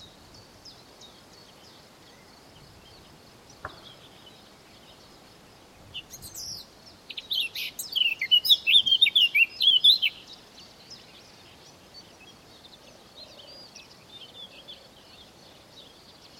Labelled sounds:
Eurasian Blackcap (Sylvia atricapilla)
- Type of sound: song